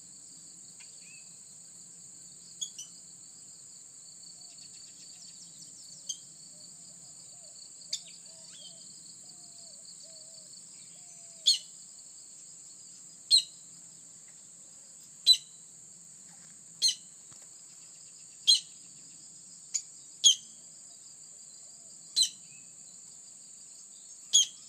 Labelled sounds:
Virginia Rail (Rallus limicola)